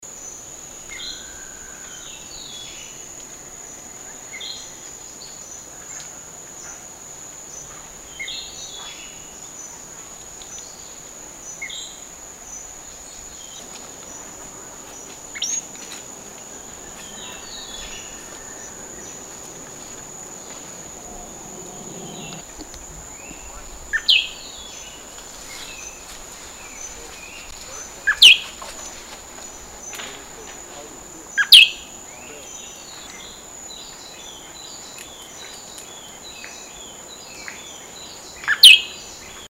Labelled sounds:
Riverside Wren (Cantorchilus semibadius)
- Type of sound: call
- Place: Carara National Park, Puntarenas Province, Costa Rica
- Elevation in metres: 20
- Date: 2014-01-19 09:30